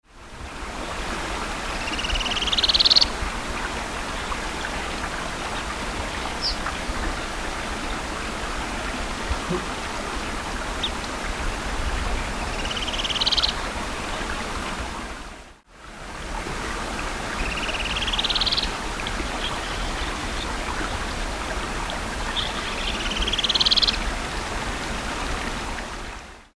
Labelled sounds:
Cordilleran Canastero (Asthenes modesta)
- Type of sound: song
- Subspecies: serrana
- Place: La Rioja: near Tres Piedras, Serranías del Famatina, Argentina
- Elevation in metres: 3140
- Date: 2019-11-03 08:50
- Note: Likely the same individual recorded earlier same morning